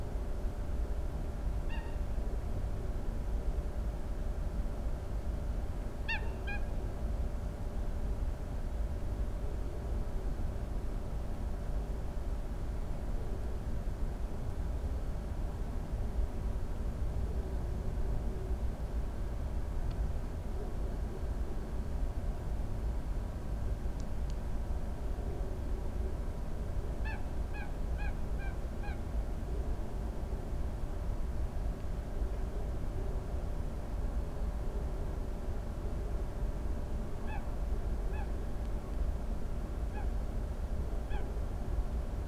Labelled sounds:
Eurasian Coot (Fulica atra)
- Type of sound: nocturnal flight call
- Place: Arrondissement de Meaux (near Mouroux), Seine-et-Marne, Île-de-France, France
- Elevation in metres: 110
- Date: 2024-01-30 23:59